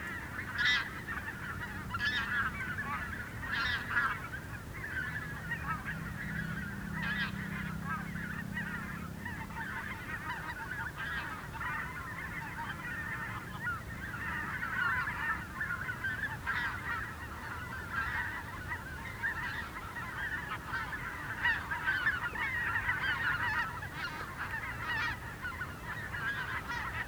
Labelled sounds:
Greater White-fronted Goose (Anser albifrons)
- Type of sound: flight call